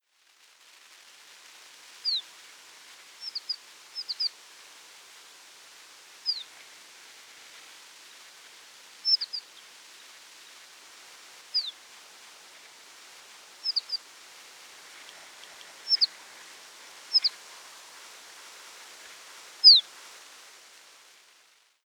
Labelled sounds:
Horned Lark (Eremophila alpestris)
- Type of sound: flight call
- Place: Schiermonnikoog, Schiermonnikoog, Friesland, Netherlands
- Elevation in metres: 0
- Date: 2018-10-20 12:30